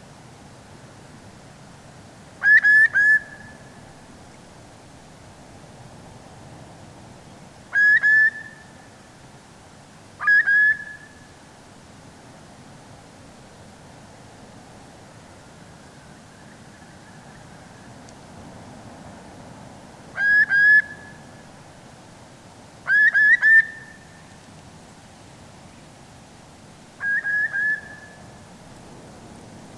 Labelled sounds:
Eurasian Curlew (Numenius arquata)
- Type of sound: nocturnal flight call